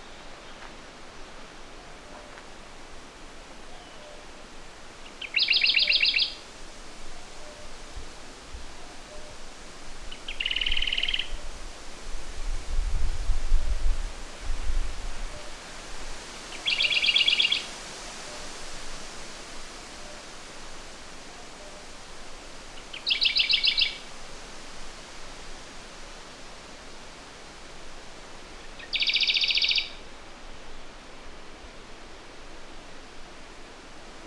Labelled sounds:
Radde's Warbler (Phylloscopus schwarzi)
- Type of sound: song